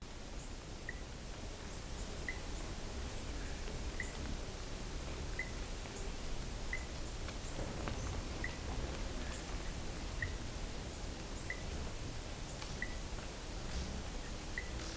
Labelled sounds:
Tourmaline Sunangel (Heliangelus exortis)
- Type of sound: call, song
- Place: La Cristalina, Aranzazu, Caldas, Colombia
- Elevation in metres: 3100
- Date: 2002-02-22